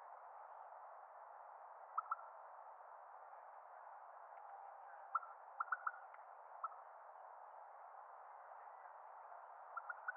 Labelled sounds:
Moustached Turca (Pteroptochos megapodius)